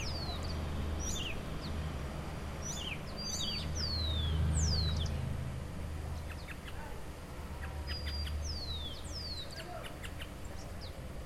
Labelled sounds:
Great Thrush (Turdus fuscater)